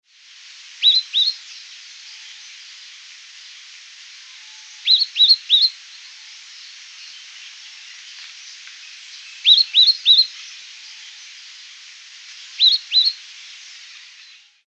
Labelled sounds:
Masked Gnatcatcher (Polioptila dumicola)
- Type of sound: song
- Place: Laguna Capitan, Hayes, Paraguay
- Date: 2001-08-21